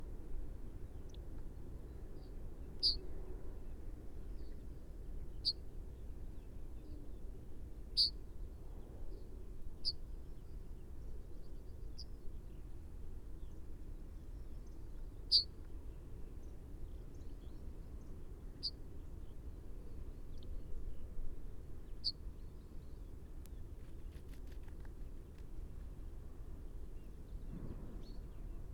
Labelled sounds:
Yellowhammer (Emberiza citrinella)
- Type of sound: call
- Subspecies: citrinella
- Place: Great Britain (near West Lutton), North Yorkshire, England, United Kingdom
- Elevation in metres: 100
- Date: 2019-02-18 06:53